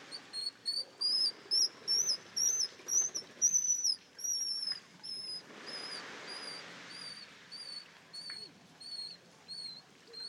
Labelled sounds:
Black Guillemot (Cepphus grylle)
- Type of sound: call